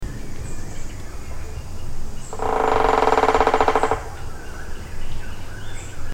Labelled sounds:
Pale-headed Woodpecker (Gecinulus grantia)
- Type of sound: single drum
- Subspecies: indochinensis
- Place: Seima Biodiversity Conservation Area - trails behind HQ, Cambodia
- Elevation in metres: 140
- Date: 2012-03-16 16:25
- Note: Close up drumming (on bamboo) in response to playback. In heavily degraded forest dominated by bamboo. Same bird as XC97864